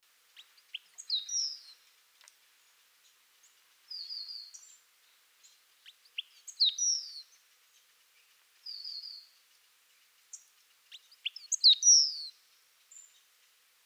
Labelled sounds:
West Mexican Euphonia (Euphonia godmani)
- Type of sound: call, song
- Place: Minas Nuevas, Álamos, Sonora, Mexico
- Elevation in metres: 480
- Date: 2014-12-22 09:08
- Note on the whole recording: buzzy multi-part song/call being given by a female-plumaged bird; regular call in the background by another bird; Arroyo Aquamarina